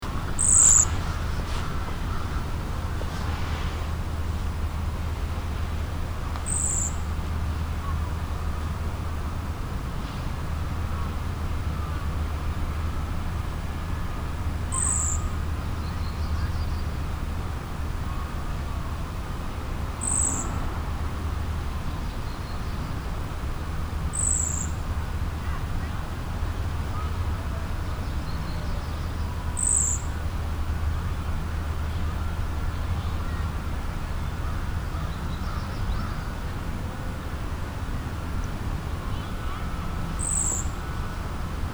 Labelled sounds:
Cedar Waxwing (Bombycilla cedrorum)
- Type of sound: song
- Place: Point Pleasant Park, Halifax, Nova Scotia, Canada
- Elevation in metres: 20
- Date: 2007-07-21 9:00
- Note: high up in a tree